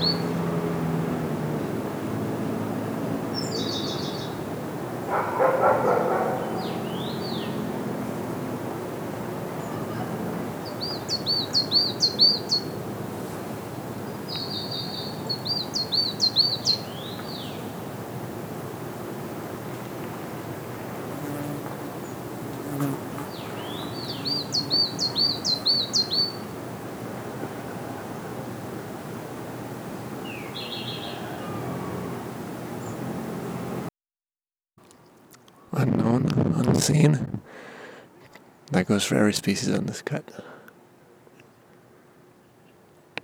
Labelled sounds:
Coal Tit (Periparus ater)
- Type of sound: song